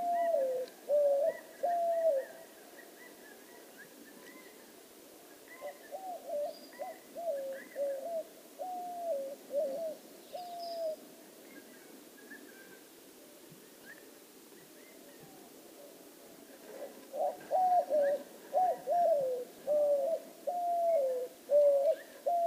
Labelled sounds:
White-winged Dove (Zenaida asiatica)